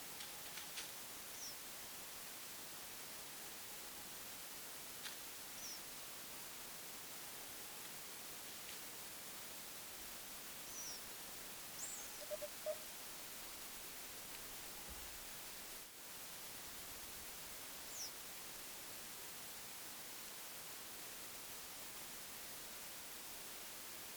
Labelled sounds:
Boreal Owl (Aegolius funereus)